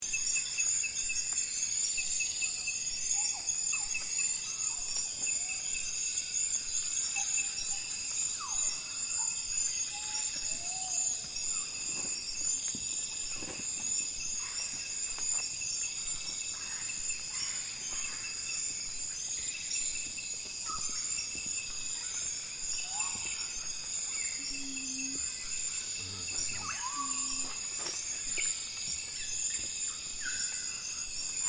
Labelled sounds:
Grey Parrot (Psittacus erithacus)
- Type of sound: song
- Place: Lobeke National park, Gran Savanna camp, Cameroon
- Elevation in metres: 400
- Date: 2019-03-14 15:30